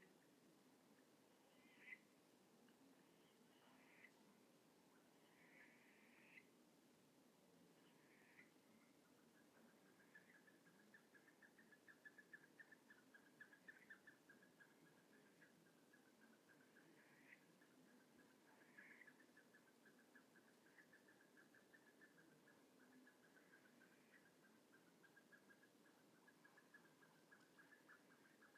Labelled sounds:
Eurasian Stone-curlew (Burhinus oedicnemus)